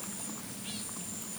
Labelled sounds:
Ashy Woodswallow (Artamus fuscus)
- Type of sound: call, flight call
- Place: Song Phi Nong, Kaeng Krachan District, Phetchaburi, Thailand
- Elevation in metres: 110
- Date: 2023-11-24 10:16